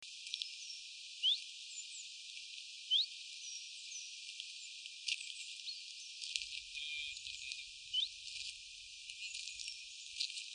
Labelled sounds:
Common Chiffchaff (Phylloscopus collybita)
- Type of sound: call
- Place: Vanhankaupunginlahti, Helsinki, Uusimaa, Finland
- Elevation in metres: 10
- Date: 2015-09-20 14:55